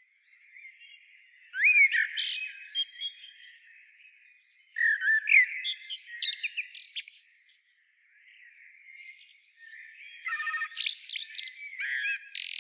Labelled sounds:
Common Blackbird (Turdus merula)
- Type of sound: song